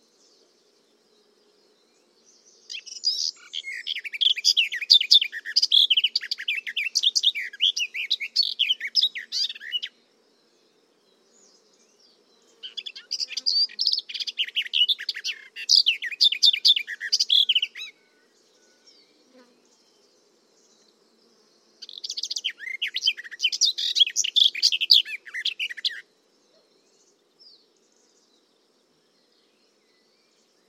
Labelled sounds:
Garden Warbler (Sylvia borin)